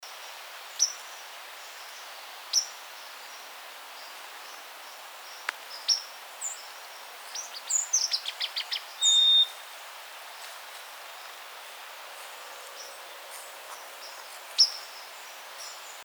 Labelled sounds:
White-throated Sparrow (Zonotrichia albicollis)
- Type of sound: call, chatter, partial song
- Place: Elsen's Hill, DuPage County, Illinois, United States
- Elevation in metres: 240
- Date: 2016-10-21 09:32